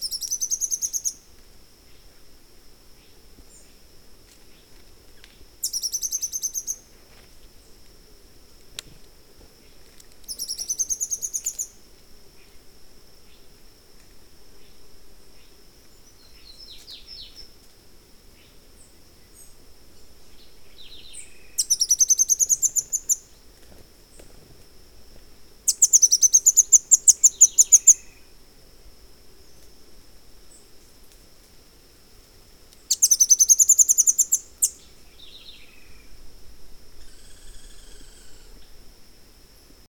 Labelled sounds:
Guira Tanager (Hemithraupis guira)
- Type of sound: song